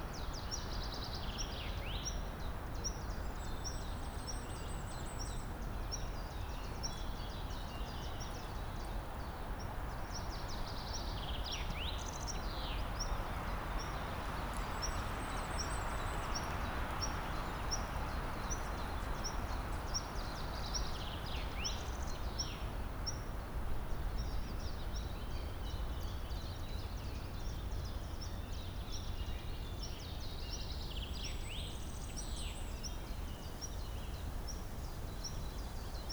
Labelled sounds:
Tree Pipit (Anthus trivialis)